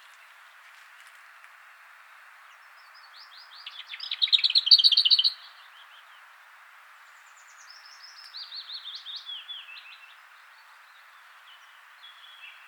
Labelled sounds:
Lesser Whitethroat (Curruca curruca)
- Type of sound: song